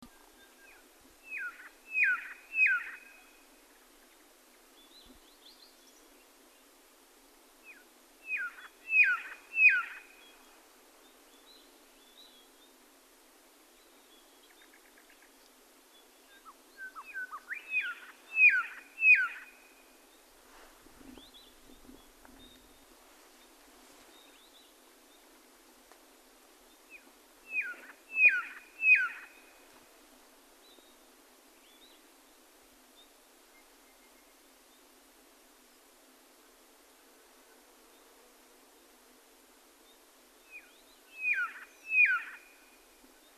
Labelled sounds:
Red-lored Whistler (Pachycephala rufogularis)
- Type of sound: song
- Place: Gluepot, SA, Australia
- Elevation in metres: 75
- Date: 2009-10-31